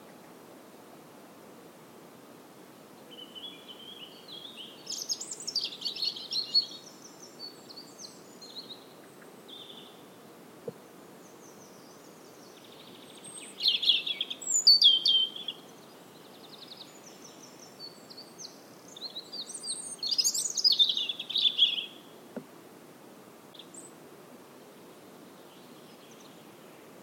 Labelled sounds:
European Robin (Erithacus rubecula)
- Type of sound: song